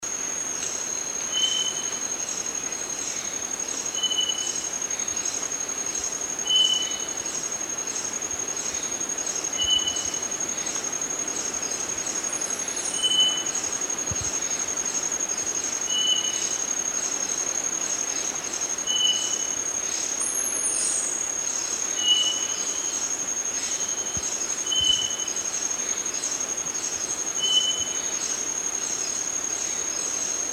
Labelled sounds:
Stripe-throated Wren (Cantorchilus leucopogon)
- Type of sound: call
- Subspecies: leucopogon
- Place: Esmeraldas: Canandé, Ecuador
- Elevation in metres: 330
- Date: 2004-10-30 07:23
- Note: Whistled call. Edge of humid forest